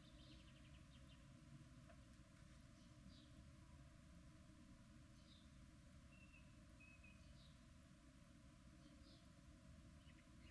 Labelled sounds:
Song Thrush (Turdus philomelos)
- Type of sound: song